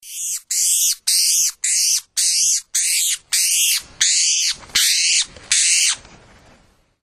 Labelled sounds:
Yellow-cheeked Lorikeet (Saudareos meyeri)
- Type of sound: call
- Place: Lore Lindu National Park, Sulawesi, Indonesia
- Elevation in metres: 1900
- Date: 2012-07-05 07:30